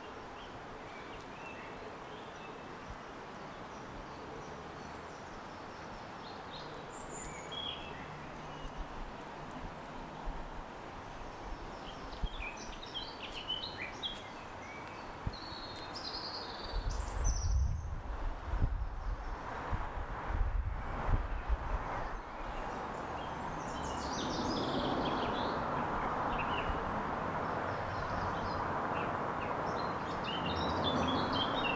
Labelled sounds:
Eurasian Blackcap (Sylvia atricapilla)
- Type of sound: song